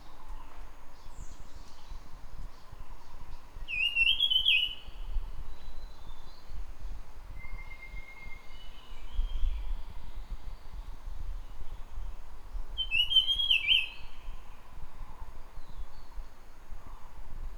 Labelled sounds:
Dusky Fulvetta (Schoeniparus brunneus)
- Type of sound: song